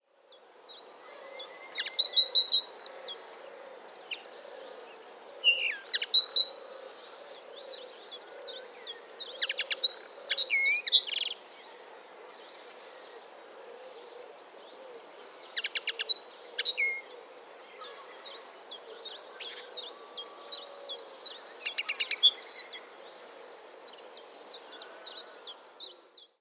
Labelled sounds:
Common Linnet (Linaria cannabina)
- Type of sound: song
- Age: adult
- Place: Wrabness Nature reserve, Essex, England, United Kingdom
- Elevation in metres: 0
- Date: 2020-07-12 06:00
- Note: Many thanks to user KR for supporting the identification. The bird was at the top of a small tree in an area of scrub)